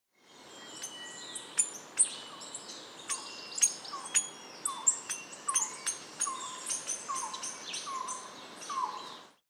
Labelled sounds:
Yellow-thighed Brushfinch (Atlapetes tibialis)
- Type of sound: call
- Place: Sendero los Quetzales (Cerro Punta side), Panama
- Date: 2015-03-02 7:00